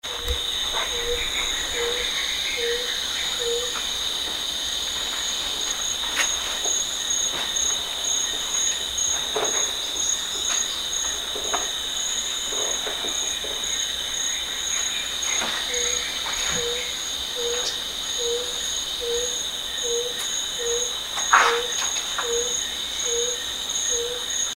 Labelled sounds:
Hairy-breasted Barbet (Tricholaema hirsuta)
- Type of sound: song
- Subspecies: flavipunctata
- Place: Rengo Camp, Korup National Park, Cameroon
- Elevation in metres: 100
- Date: 2012-03-29
- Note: Near the camp singing in the canopy